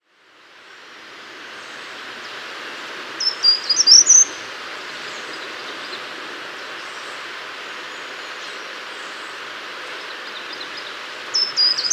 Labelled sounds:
Short-toed Treecreeper (Certhia brachydactyla)
- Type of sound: song
- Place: Fulenbach, Olten, Solothurn, Switzerland
- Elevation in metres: 420
- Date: 2018-01-23 10:24